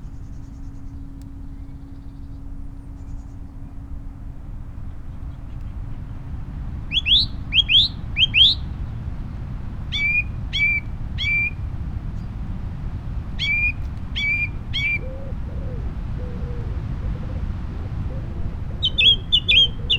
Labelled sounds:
Song Thrush (Turdus philomelos)
- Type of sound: song